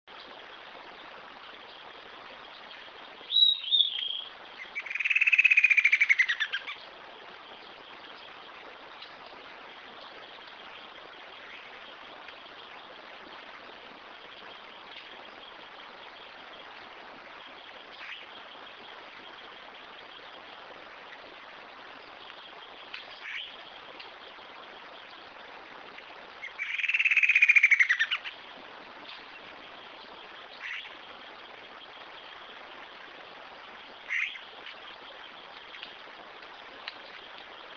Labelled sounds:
Black-capped Antwren (Herpsilochmus atricapillus)
- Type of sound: call, song
- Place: 1Brasília National Park, Brasília/DF., Brazil
- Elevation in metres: 1084
- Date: 2011-07-05 07:57
- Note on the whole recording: Gallery forest. Milho Cozido stream